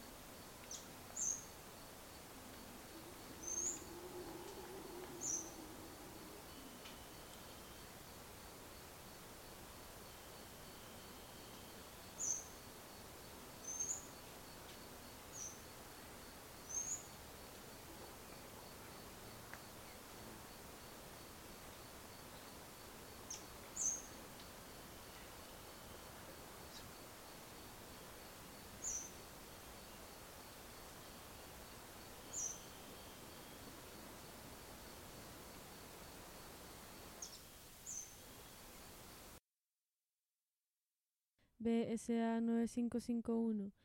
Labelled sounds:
Longuemare's Sunangel (Heliangelus clarisse)